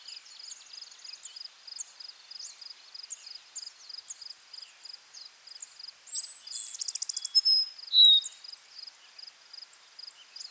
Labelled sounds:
Cassin's Sparrow (Peucaea cassinii)
- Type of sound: song